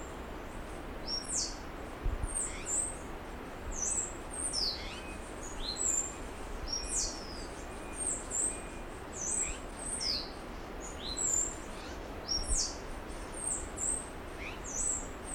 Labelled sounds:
Grey-browed Brushfinch (Arremon assimilis)